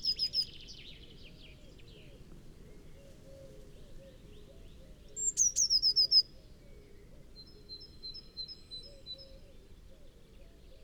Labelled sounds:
Eurasian Blue Tit (Cyanistes caeruleus)
- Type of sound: song